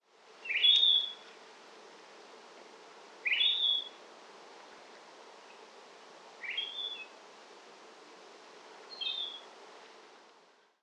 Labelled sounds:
Pine Grosbeak (Pinicola enucleator)
- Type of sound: call
- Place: Baggböle, Umeå, Västerbottens län, Sweden
- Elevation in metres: 10
- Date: 2021-12-09 09:00